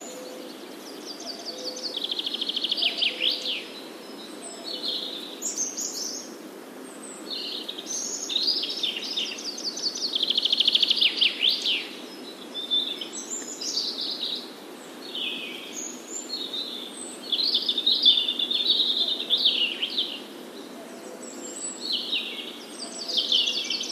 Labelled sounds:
European Robin (Erithacus rubecula)
- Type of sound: song
- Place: Siebentischwald, Augsburg, Bavarian Swabia, Bavaria, Germany
- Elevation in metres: 500
- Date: 2014-05-21 09:30
- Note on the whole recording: in mixed forest - sound was trapped -- song duett